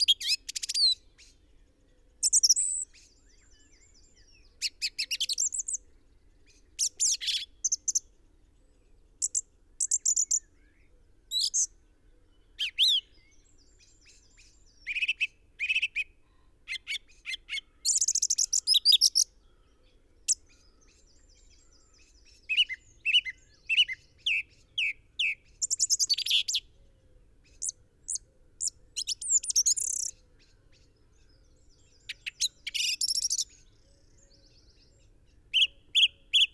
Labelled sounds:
Song Thrush (Turdus philomelos)
- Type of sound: song